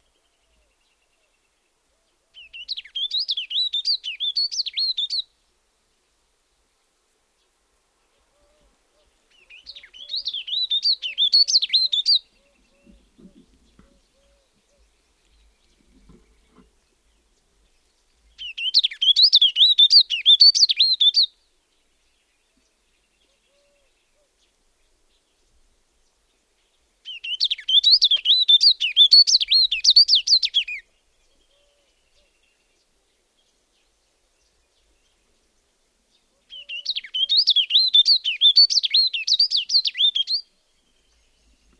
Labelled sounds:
Rufous-vented Grass Babbler (Laticilla burnesii)
- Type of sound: song